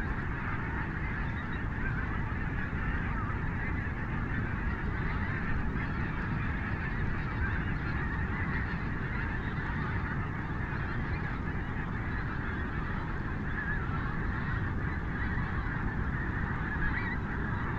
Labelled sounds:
Pink-footed Goose (Anser brachyrhynchus)